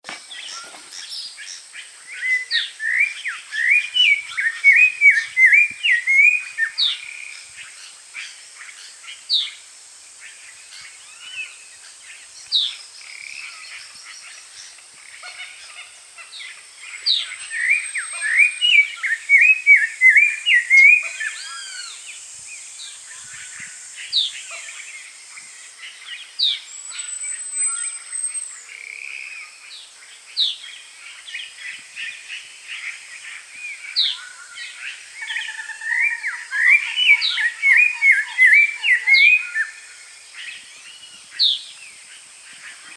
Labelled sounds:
Rufous-bellied Thrush (Turdus rufiventris)
- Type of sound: song
- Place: Reserva Ecológica de Guapi Açu (REGUA), RJ, Brazil
- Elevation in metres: 30
- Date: 2017-10-24 12:30
- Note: About 30ft away in early successional Atlantic rain forest near wetland. Sings at 0:02, 0:17 and 0:36